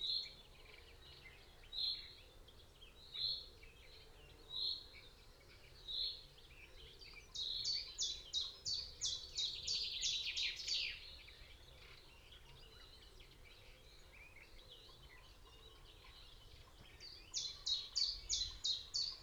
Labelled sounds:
Common Chiffchaff (Phylloscopus collybita)
- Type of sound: song